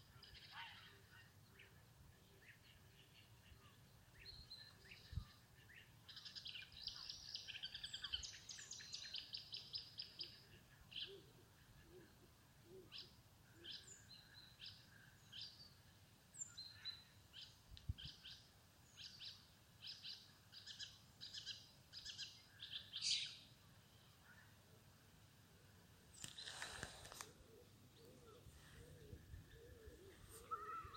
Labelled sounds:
Marsh Warbler (Acrocephalus palustris)
- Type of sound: song